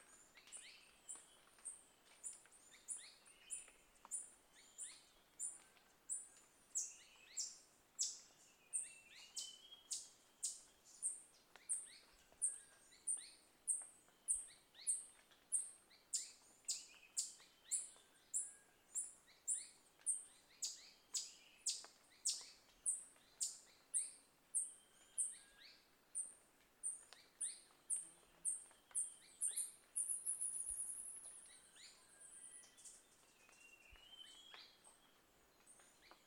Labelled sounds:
Common Bush Tanager (Chlorospingus flavopectus)
- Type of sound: dawn song
- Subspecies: phaeocephalus
- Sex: male
- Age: adult
- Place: Cosanga, Quijos, Napo, Ecuador
- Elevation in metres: 2100
- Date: 2019-02-27 06:00
- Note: Example of dawn song of Chlorospingus flavopectus phaeocephalus from eastern Ecuador (upper Amazon). Uploaded under this taxonomical nomination as part of a research proceeding